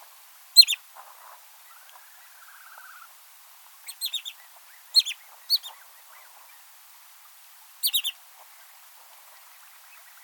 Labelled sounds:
Wood Sandpiper (Tringa glareola)
- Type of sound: call